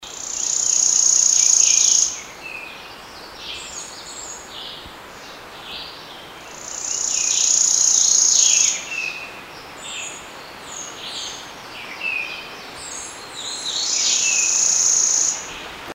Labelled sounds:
Worm-eating Warbler (Helmitheros vermivorum)
- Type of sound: song
- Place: Schoolhouse Gap Trail, Great Smoky Mountains National Park, Tennessee, United States
- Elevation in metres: 500
- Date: 2012-06-03